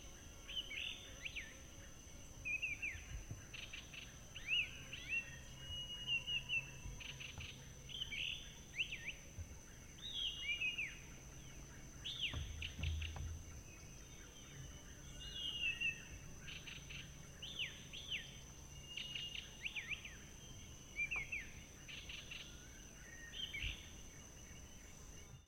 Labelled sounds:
Tessmann's Flycatcher (Muscicapa tessmanni)
- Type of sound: song